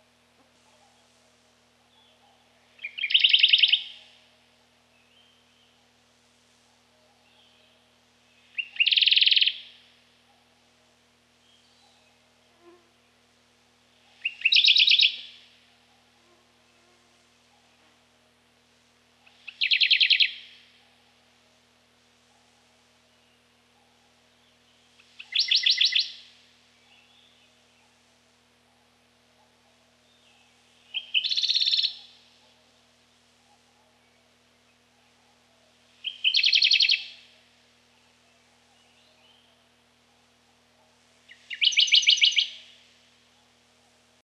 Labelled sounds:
Radde's Warbler (Phylloscopus schwarzi)
- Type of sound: song